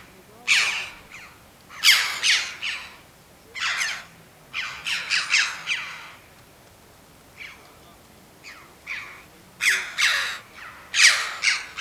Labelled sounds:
Red-billed Chough (Pyrrhocorax pyrrhocorax)
- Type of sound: flight call